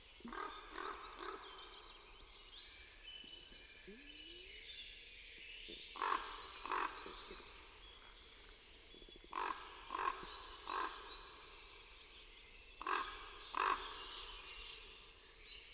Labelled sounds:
Northern Raven (Corvus corax)
- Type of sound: call
- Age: adult
- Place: Äspemåla, Oskarshamn Municipality, Kalmar län, Sweden
- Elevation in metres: 80
- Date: 2022-04-30 08:15